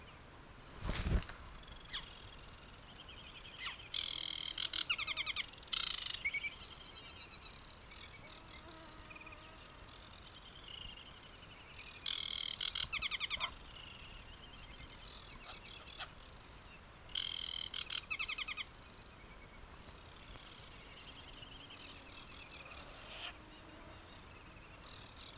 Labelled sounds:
Short-eared Owl (Asio flammeus)
- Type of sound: alarm call, flight call
- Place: Lawki Swamp, Biebrzanski NP, Gmina Trzcianne (near Stójka), moniecki, podlaskie, Poland
- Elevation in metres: 100
- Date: 2020-07-04 21:30
- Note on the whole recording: a bog, bird flew over an artificial eagle-owl